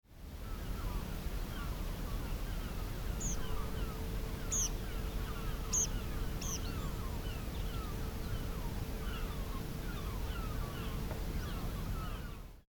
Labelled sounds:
Tree Pipit (Anthus trivialis)
- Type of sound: flight call
- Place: Paldiski linn, Harju maakond, Estonia
- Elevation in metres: 25
- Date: 2017-05-02 07:30